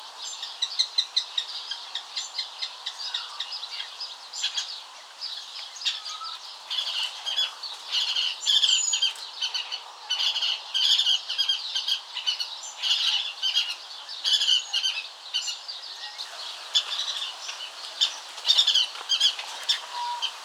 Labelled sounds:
Collared Pratincole (Glareola pratincola)
- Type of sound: alarm call, call, flight call
- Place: doñana visitable, sevilla, andalucía, Spain
- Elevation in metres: 0
- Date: 2018-05-27 06:30